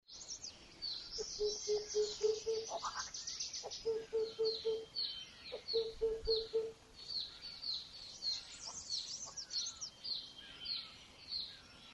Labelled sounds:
Himalayan Cuckoo (Cuculus saturatus)
- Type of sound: call, song
- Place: Lava, Darjeeling, West Bengal, India
- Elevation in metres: 2000
- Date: 2016-06-03 07:55